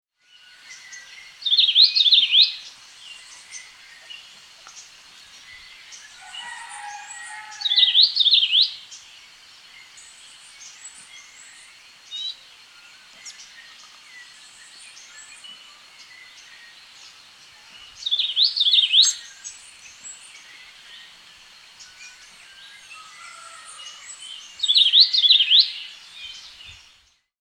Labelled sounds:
Rufous-naped Greenlet (Pachysylvia semibrunnea)